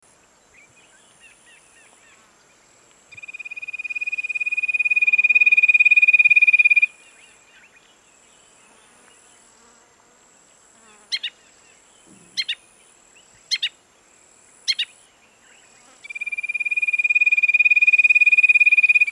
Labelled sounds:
Trilling Cisticola (Cisticola woosnami)
- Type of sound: call, song
- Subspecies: woosnami
- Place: Lambwe Forest, Homa Bay County, Kenya
- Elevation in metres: 1300
- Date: 2020-03-07 15:00